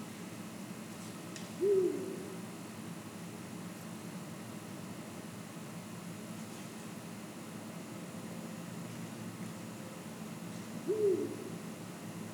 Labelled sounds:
Eurasian Eagle-Owl (Bubo bubo)
- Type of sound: song